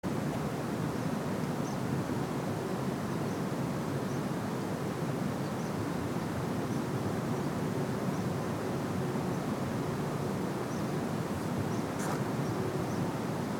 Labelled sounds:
Pallas's Reed Bunting (Emberiza pallasi)
- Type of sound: alarm call
- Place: Momskiy Natsional'nyy Ulus, Sakha Republic, Russian Federation
- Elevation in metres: 1200
- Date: 2021-07-02 08:00